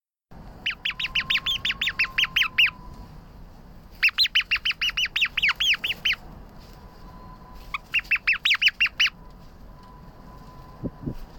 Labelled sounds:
Wilson's Storm Petrel (Oceanites oceanicus)
- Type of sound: alarm call, call
- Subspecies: chilensis
- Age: adult
- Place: Frente Isla de los Estados, Argentina
- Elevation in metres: 0
- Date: 2024-03-14 10:00
- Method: in the hand
- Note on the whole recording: bird found on the ship. Probably landed on th ship during the previous night (Cap Horn to Isla de los Estados)